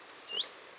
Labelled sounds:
Willow Warbler (Phylloscopus trochilus)
- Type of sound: call
- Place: Île-de-Sein, Finistère, Bretagne, France
- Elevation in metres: 0
- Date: 2020-09-01 08:00